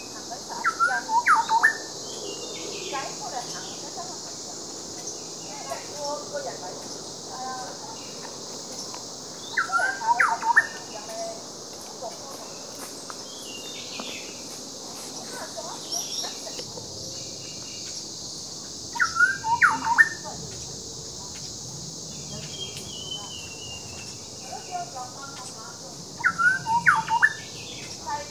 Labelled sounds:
Rufous-and-white Wren (Thryophilus rufalbus)
- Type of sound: song
- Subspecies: castanonotus
- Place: Parque Metropolitano, Panama City, Panama
- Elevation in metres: 130
- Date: 2019-08-04 08:30